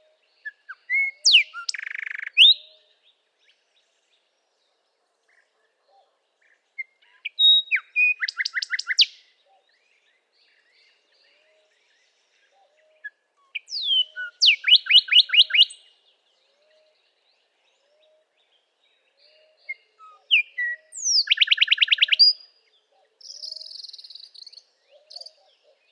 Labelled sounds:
Sinaloa Wren (Thryophilus sinaloa)
- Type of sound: song